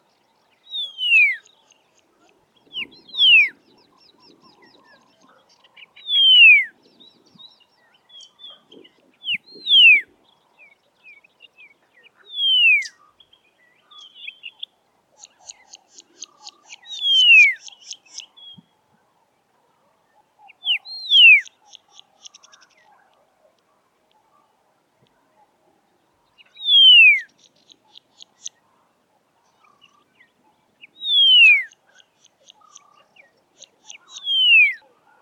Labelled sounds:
Karoo Long-billed Lark (Certhilauda subcoronata)